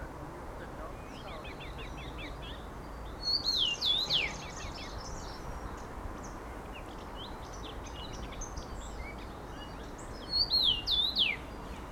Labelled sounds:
Common Rosefinch (Carpodacus erythrinus)
- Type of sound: song